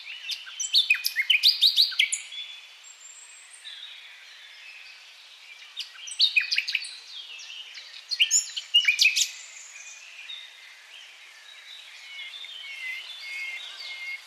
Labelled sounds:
Common Nightingale (Luscinia megarhynchos)
- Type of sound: song